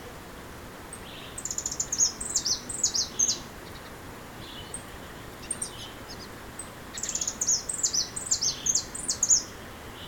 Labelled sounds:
Saffron Finch (Sicalis flaveola)
- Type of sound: song
- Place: Victoria, Entre Ríos, Argentina
- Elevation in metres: 10
- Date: 2021-12-26 13:25